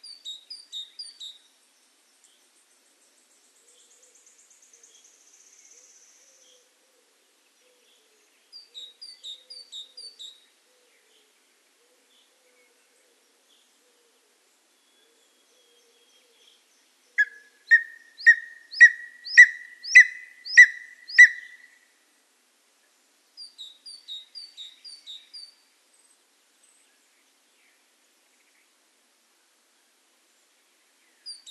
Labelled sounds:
Greater Spotted Eagle (Clanga clanga)
- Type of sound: call